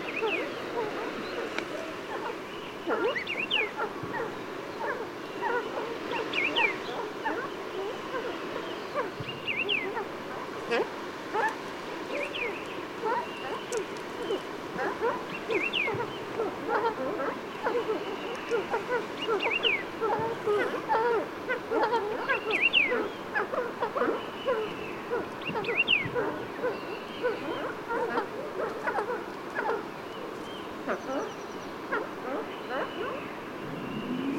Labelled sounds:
Tibetan Eared Pheasant (Crossoptilon harmani)
- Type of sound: call